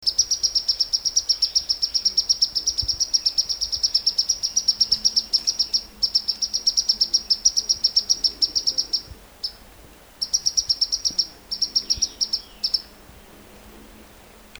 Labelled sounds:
Green-tailed Sunbird (Aethopyga nipalensis)
- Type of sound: song
- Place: Sat Tal, Naini Tal area, Uttarakhand, India
- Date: 2011-01-29